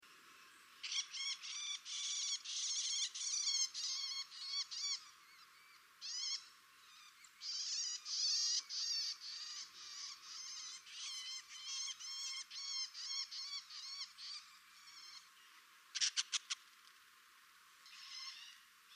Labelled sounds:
Red-backed Shrike (Lanius collurio)
- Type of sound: call
- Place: Sweden Dyängsmossen, Tibro, Västergötland, Sweden
- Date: 2008-07-28